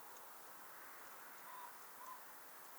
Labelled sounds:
Common Pheasant (Phasianus colchicus)
- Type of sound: call
- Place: Arrondissement Brugge (near Brugge), West-Vlaanderen, Vlaams Gewest, Belgium
- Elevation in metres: 10
- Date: 2024-04-30 22:30